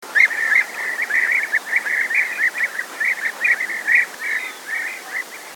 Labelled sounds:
European Bee-eater (Merops apiaster)
- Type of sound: flight call
- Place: Benfontijn Gamereserve, Lejweleputswa, Free State, South Africa
- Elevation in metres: 1200
- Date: 2013-01-17